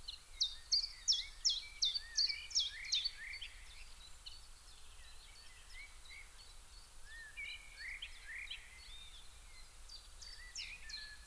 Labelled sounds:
Common Chiffchaff (Phylloscopus collybita)
- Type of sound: song